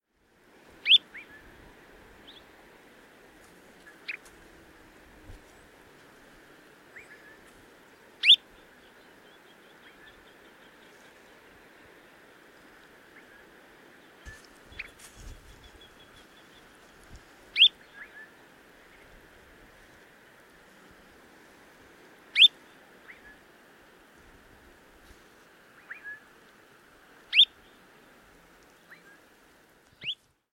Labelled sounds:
White-fronted Plover (Charadrius marginatus)
- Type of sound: call
- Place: Hamburg, Eastern Cape, South Africa
- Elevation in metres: 40
- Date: 2021-02-26 10:22
- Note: Calling from a sandy estuary. Long intervals between calls shortened